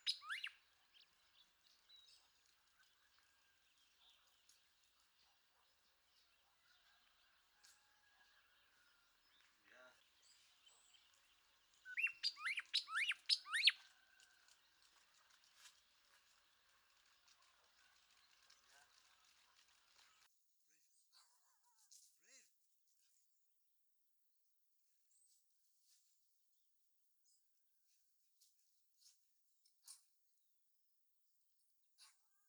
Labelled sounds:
Blue Mockingbird (Melanotis caerulescens)
- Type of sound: song